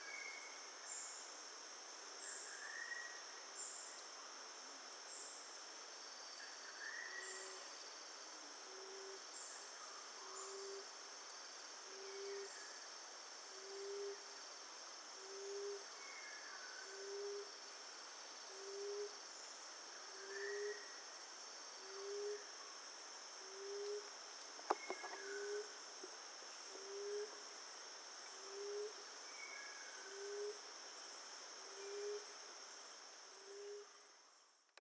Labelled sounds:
Common Emerald Dove (Chalcophaps indica)
- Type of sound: call